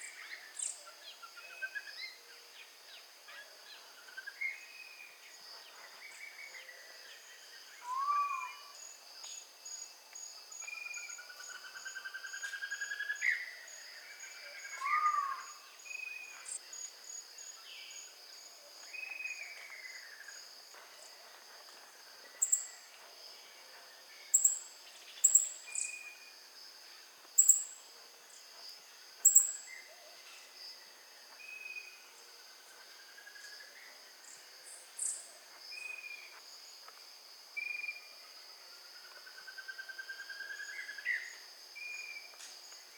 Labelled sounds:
Greyish Mourner (Rhytipterna simplex)
- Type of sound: song